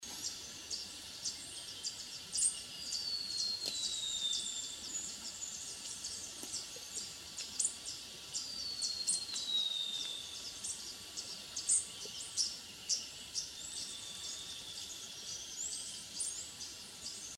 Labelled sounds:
Buff-breasted Mountain Tanager (Dubusia taeniata)
- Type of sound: song
- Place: Bogotá, Cerros orientales, Pico Águila, Senderos NE a SE de Monserrate, Colombia
- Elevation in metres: 2750
- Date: 2020-06-28 06:54